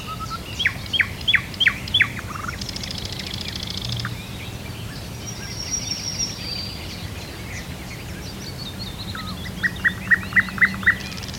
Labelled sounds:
Thrush Nightingale (Luscinia luscinia)
- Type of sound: song